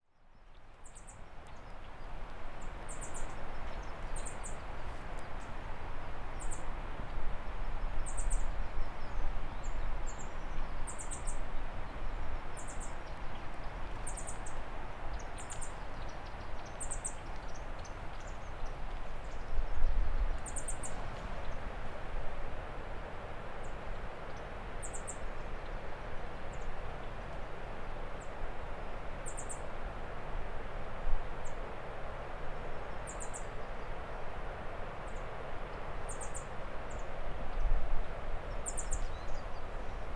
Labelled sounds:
Rock Bunting (Emberiza cia)
- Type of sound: call
- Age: juvenile
- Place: Ala Archa NP, Chuy Province, Kyrgyzstan
- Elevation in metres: 2500
- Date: 2022-07-13 07:00
- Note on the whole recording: Quiet calls from close juvenile on ground; several adults nearby. Same bird as featured at XC747755